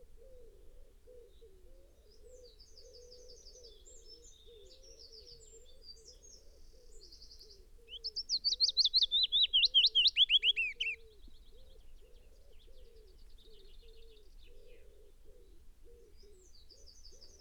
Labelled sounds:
Willow Warbler (Phylloscopus trochilus)
- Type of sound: song